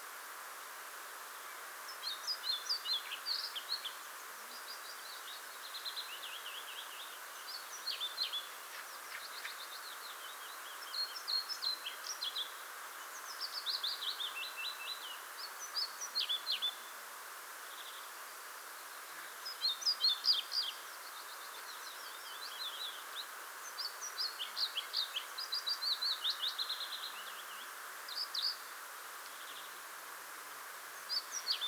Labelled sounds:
Bluethroat (Luscinia svecica)
- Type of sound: song